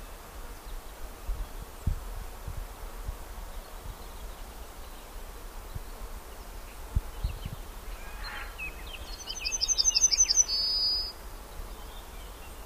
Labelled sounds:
Yellowhammer (Emberiza citrinella)
- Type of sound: song